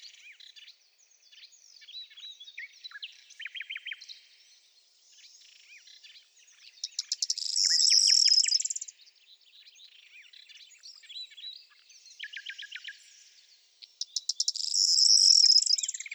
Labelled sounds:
Corn Bunting (Emberiza calandra)
- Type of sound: song